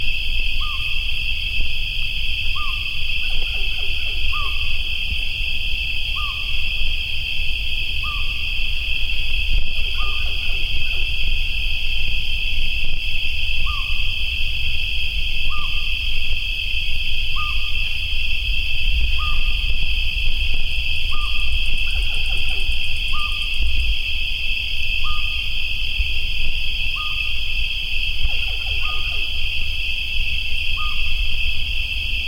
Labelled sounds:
Northern Pygmy Owl (Glaucidium californicum)
- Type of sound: call
- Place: Red Box to Valley Forge Campground, Angeles National Forest, Los Angeles County, California, United States
- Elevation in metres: 1200
- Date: 2015-09-11 00:00